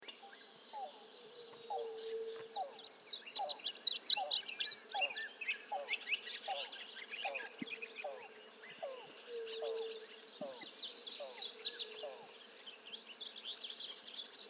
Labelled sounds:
Yellow-billed Cuckoo (Coccyzus americanus)
- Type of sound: song
- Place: Road to Santa Rosa at km 243 on Hwy 16, Sonora, Mexico
- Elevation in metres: 800
- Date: 2019-07-30 06:04
- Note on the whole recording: song from a distant bird that changed perches several times; not seen; interval shortened at 2:17 for one more even more distant song; a.k.a. C. a. occidentalis